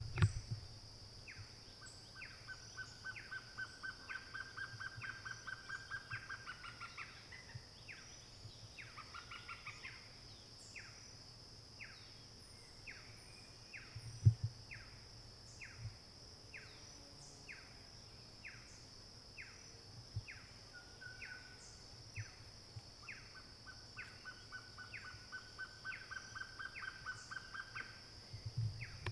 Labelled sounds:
Gartered Trogon (Trogon caligatus)
- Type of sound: call
- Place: Machiques De Perijá, Zulia, Venezuela
- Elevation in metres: 1100
- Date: 2016-12-17 14:30